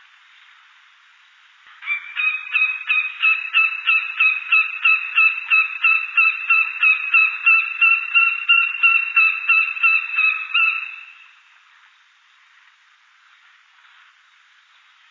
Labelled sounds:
Northern Goshawk (Accipiter gentilis)
- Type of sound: alarm call
- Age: adult
- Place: Conconully, Okanogan County, Washington, United States
- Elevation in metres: 750
- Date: 2020-06-15 13:52
- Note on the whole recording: Same bird as recording XC586891